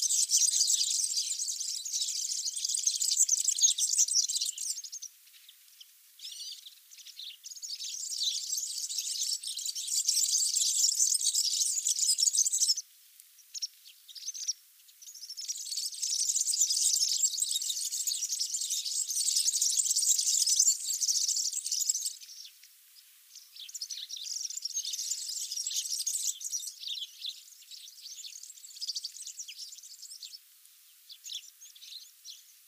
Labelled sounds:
European Serin (Serinus serinus)
- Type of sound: song